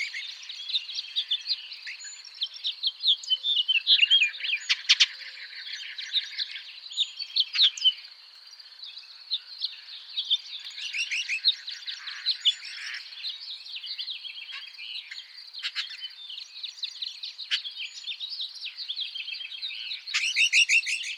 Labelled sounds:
Bullock's Oriole (Icterus bullockii)